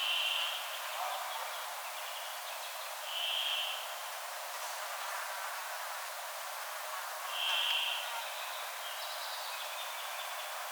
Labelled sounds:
Brambling (Fringilla montifringilla)
- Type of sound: call